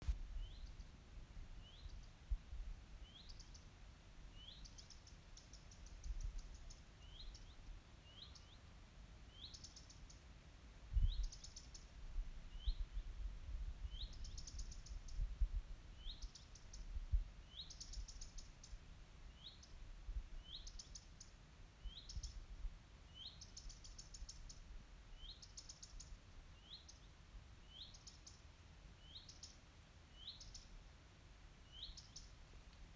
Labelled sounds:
Common Redstart (Phoenicurus phoenicurus)
- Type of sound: alarm call, song
- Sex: male
- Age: adult
- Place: Uppsala, Uppsala län, Sweden
- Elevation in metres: 20
- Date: 2020-06-30 22:30